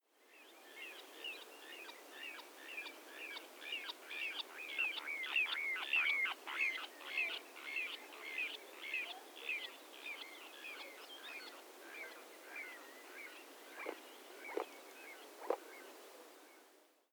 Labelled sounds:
Little Ringed Plover (Charadrius dubius)
- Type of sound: song
- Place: Gmina Wyry (near Wyry), Powiat mikołowski, śląskie, Poland
- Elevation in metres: 260
- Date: 2020-05-09 17:28